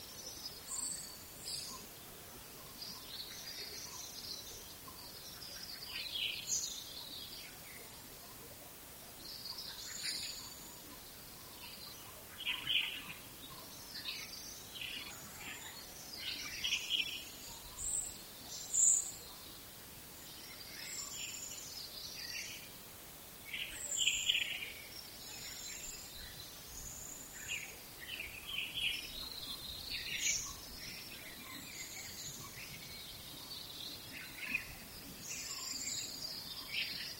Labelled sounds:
Siberian Thrush (Geokichla sibirica)
- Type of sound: call, song
- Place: Mount Kerinci, West Sumatra, Sumatra, Indonesia
- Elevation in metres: 2100
- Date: 2015-02-24 09:00